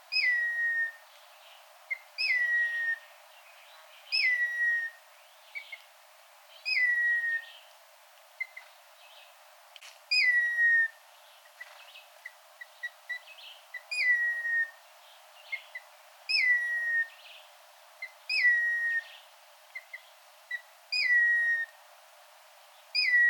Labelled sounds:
Rufous-tailed Attila (Attila phoenicurus)
- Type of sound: call